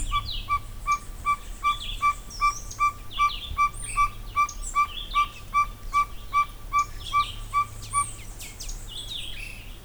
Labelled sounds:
Ferruginous Pygmy Owl (Glaucidium brasilianum)
- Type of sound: song
- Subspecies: brasilianum
- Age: adult
- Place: Santa Isabel, São Gonçalo, Rio de Janeiro, Brazil
- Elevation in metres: 80
- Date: 2020-10-20 11:15